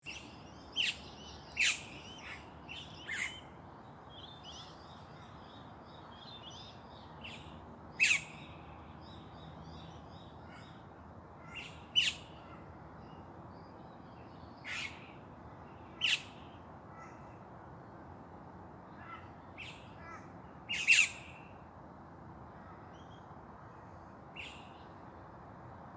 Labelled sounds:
Australasian Figbird (Sphecotheres vieilloti)
- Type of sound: call
- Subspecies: vieilloti
- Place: Aspley, Brisbane City, Queensland, Australia
- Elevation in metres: 30
- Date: 2020-03-26 06:00